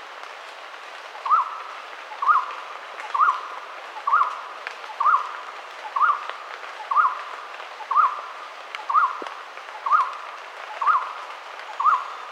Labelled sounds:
Golden-throated Barbet (Psilopogon franklinii)
- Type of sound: song